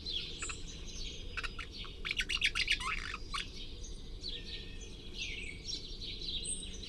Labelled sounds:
Common House Martin (Delichon urbicum)
- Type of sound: begging call
- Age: juvenile
- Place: Ryedale District (near Helperthorpe), North Yorkshire, England, United Kingdom
- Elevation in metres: 80
- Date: 2007-07-19 04:24
- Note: House martin calls ... not filtered ... parabolic ... recorded near to bird's nest